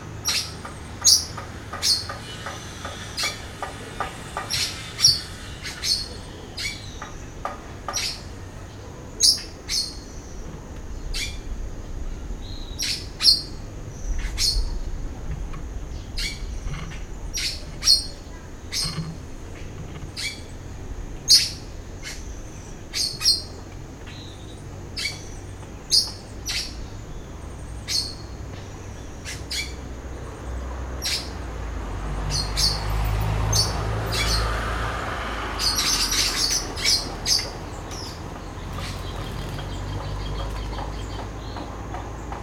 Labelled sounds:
Black-headed Saltator (Saltator atriceps)
- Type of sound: song